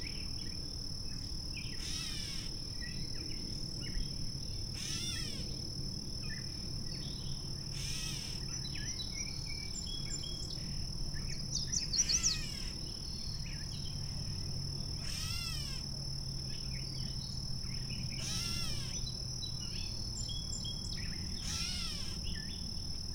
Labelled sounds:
Grey Catbird (Dumetella carolinensis)